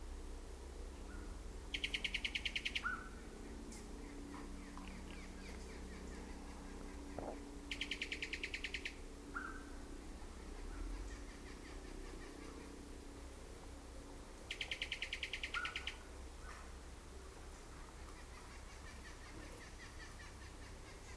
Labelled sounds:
Cuban Tody (Todus multicolor)
- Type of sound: song
- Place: Reserva de Fauna Bermejas, E of Playa Giron, Cienfuegos, Cuba
- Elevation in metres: 5
- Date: 2010-12-10 09:56
- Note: spontaneous song